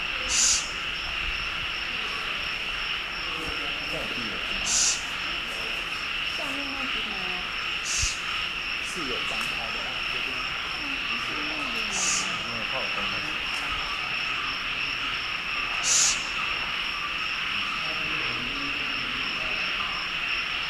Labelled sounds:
Collared Scops Owl (Otus lettia)